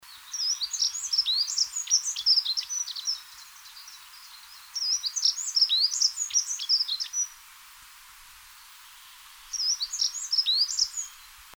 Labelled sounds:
Dunnock (Prunella modularis)
- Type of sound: song
- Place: Meadow Nannhofen, Oberbayern, Bayern, Germany
- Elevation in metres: 550
- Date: 2018-04-11 09:30